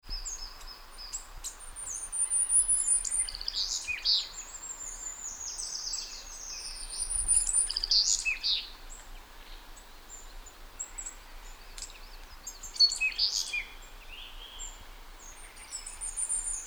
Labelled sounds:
Willow Tit (Poecile montanus)
- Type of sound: call, song
- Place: Gmina Lipowiec Kościelny, mławski, mazowieckie, Poland
- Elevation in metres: 170
- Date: 2017-03-17 06:30